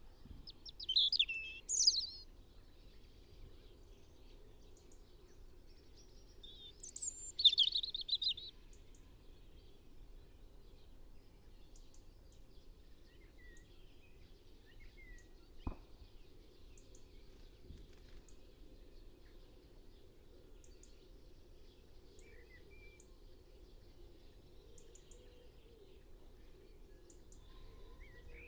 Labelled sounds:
European Robin (Erithacus rubecula)
- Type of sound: song